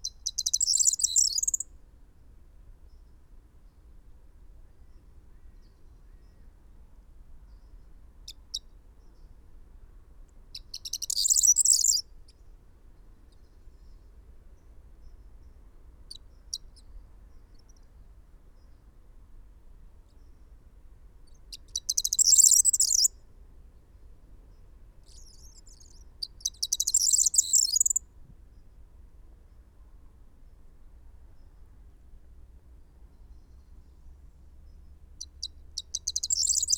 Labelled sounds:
Corn Bunting (Emberiza calandra)
- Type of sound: call